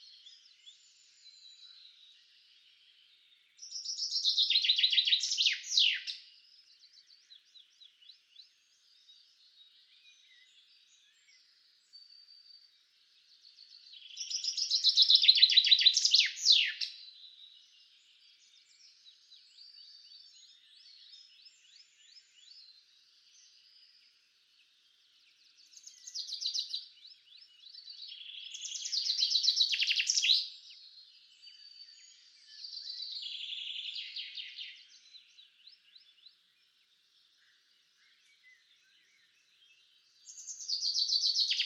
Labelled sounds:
Common Chaffinch (Fringilla coelebs)
- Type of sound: song